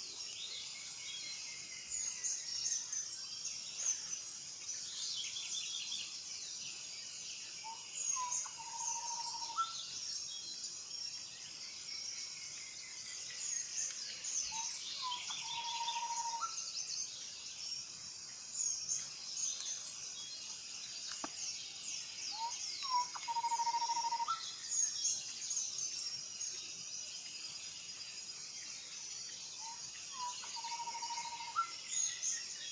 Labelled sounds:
Rufous-and-white Wren (Thryophilus rufalbus)
- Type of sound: song